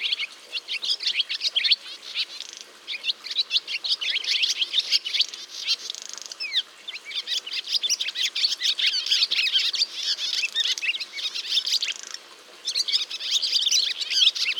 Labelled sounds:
Barn Swallow (Hirundo rustica)